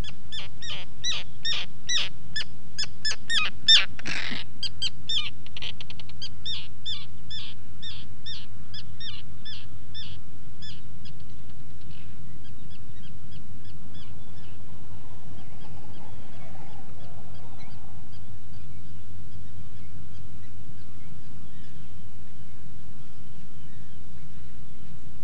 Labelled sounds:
Common Tern (Sterna hirundo)
- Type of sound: flight call